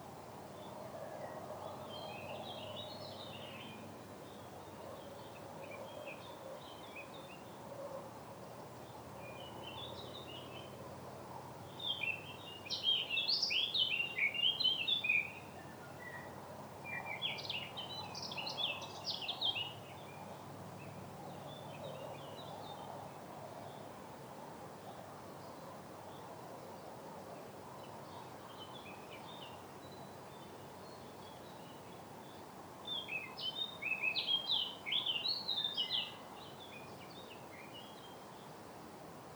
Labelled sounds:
Eurasian Blackcap (Sylvia atricapilla)
- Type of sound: song